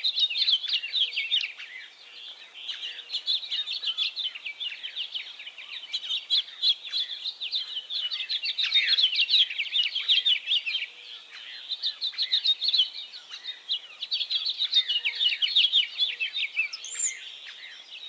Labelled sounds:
House Finch (Haemorhous mexicanus)
- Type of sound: song